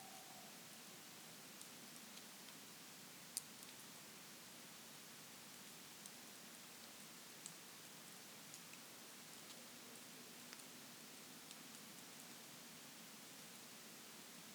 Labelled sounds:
Tawny Owl (Strix aluco)
- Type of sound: song